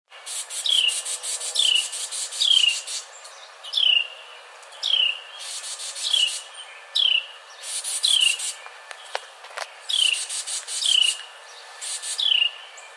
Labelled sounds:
Carolina Wren (Thryothorus ludovicianus)
- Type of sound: alarm call
- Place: Dover, Kent County, Delaware, United States
- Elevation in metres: 10
- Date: 2016-06-19 11:00
- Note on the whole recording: Several birds giving alarm calls in a tree. Filtered and amplified